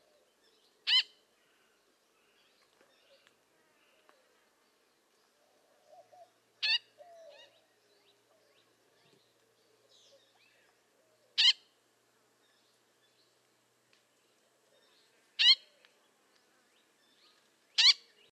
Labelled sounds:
Streak-backed Oriole (Icterus pustulatus)